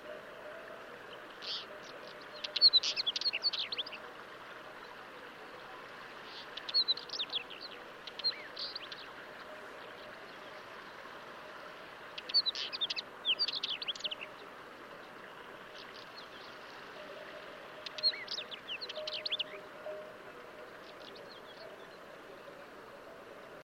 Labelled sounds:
Northern Wheatear (Oenanthe oenanthe)
- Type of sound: song